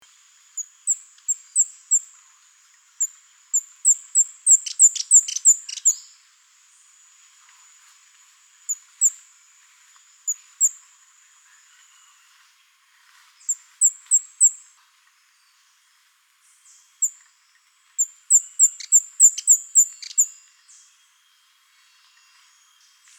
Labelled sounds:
Speckled Spinetail (Cranioleuca gutturata)
- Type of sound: song
- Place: Cristalino Jungle Lodge, MT, Brazil
- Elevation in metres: 250
- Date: 2009-09-02 11:00
- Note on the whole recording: nearby talking filtered out